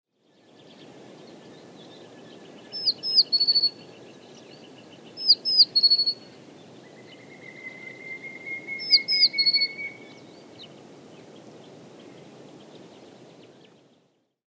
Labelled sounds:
Crimson Chat (Epthianura tricolor)
- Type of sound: song
- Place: Paroo Darling National Park, New South Wales, Australia
- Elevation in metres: 120
- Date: 2020-08-31 05:30